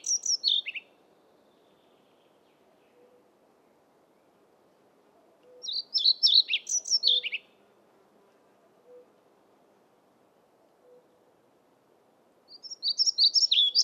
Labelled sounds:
European Pied Flycatcher (Ficedula hypoleuca)
- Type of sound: song